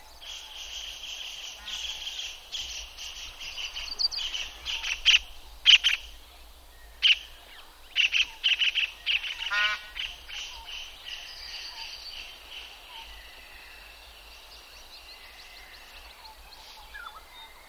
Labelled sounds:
White-throated Kingfisher (Halcyon smyrnensis)
- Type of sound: call
- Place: Corbett NP, Uttaranchal, India
- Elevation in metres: 600